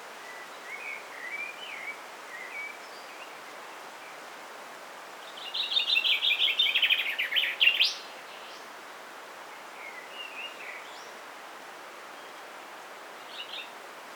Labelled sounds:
Common Chaffinch (Fringilla coelebs)
- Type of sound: song